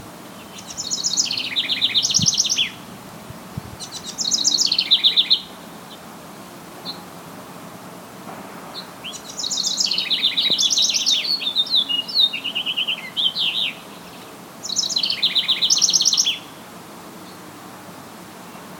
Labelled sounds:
House Wren (Troglodytes aedon)
- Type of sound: song
- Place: Marysville, Kimberley, East Kootenay, British Columbia, Canada
- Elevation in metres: 950
- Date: 2017-05-23 12:07
- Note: Testing new RODE Rec app; mixed edge suburban forest; 1.5 m above ground; moving to different locations around neighbour's house before and after recorded